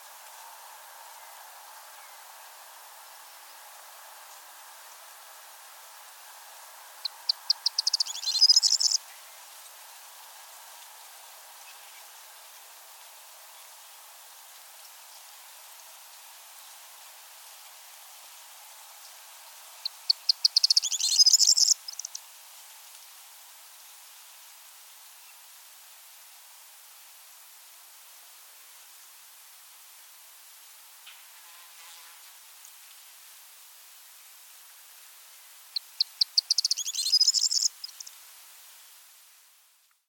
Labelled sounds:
Corn Bunting (Emberiza calandra)
- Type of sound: song